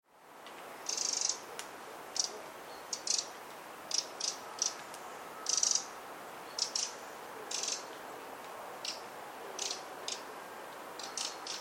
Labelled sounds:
Eurasian Wren (Troglodytes troglodytes)
- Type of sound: alarm call, call
- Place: Sisalde, Ames, A Coruña, Galicia, Spain
- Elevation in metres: 30
- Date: 2021-11-20 09:00
- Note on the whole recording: Dry rattle. Fast pulse